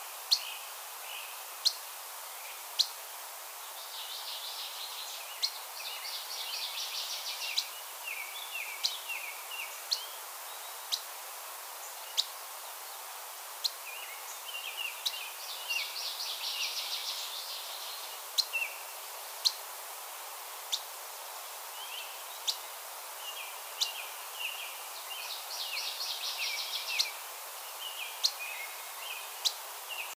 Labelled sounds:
Least Flycatcher (Empidonax minimus)
- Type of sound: call